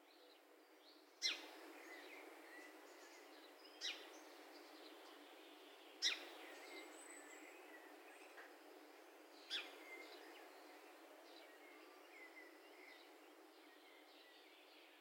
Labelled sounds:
House Sparrow (Passer domesticus)